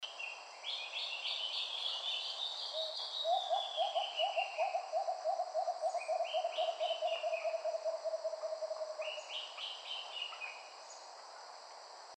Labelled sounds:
White-eared Brown Dove (Phapitreron leucotis)
- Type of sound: song
- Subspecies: nigrorum
- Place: Nug-As Forest, Alcoy, Cebu, Central Visayas, Philippines
- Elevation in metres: 750
- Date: 2020-02-29 10:57